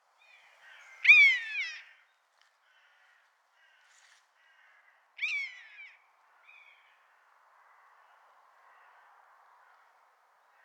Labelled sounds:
Common Buzzard (Buteo buteo)
- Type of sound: flight call
- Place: Pouillenay, Côte-d'Or, Bourgogne-Franche-Comté, France
- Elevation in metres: 380
- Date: 2023-02-02 16:00
- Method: in the hand